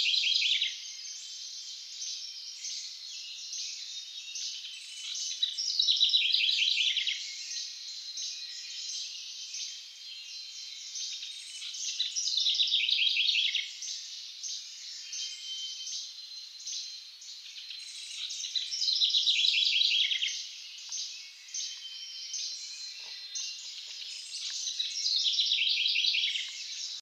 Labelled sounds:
House Wren (Troglodytes aedon)
- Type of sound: song